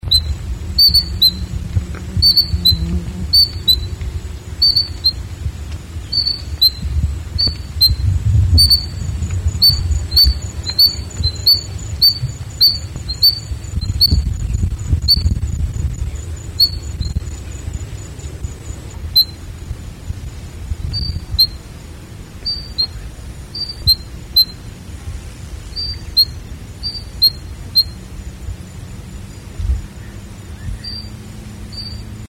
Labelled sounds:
Dwarf Tinamou (Taoniscus nanus)
- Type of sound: song
- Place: Córrego Batalha, Paracatu, Minas Gerais, Brazil
- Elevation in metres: 950
- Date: 2005-01-24 09:15